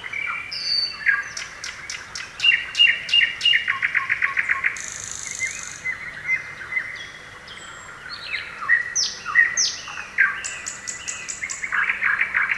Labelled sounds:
Thrush Nightingale (Luscinia luscinia)
- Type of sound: song